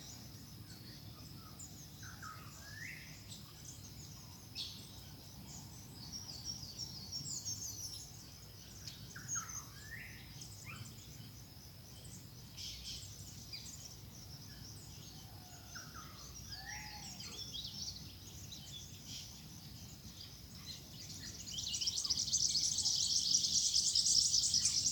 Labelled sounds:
Red-backed Fairywren (Malurus melanocephalus)
- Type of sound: song